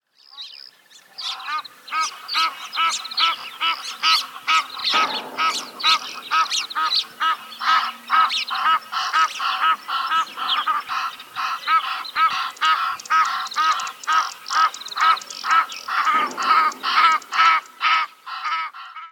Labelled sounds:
Egyptian Goose (Alopochen aegyptiaca)
- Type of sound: call
- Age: adult
- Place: Ditsobotla Local Municipality, Ngaka Modiri Molema, North West, South Africa
- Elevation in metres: 1400
- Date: 2020-11-20 06:00
- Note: Birds calling from large, dead Bluegum tree some distance away in open area. Amplification Peak -3.0dB, Noise Reduction 6dB, Spectral delete applied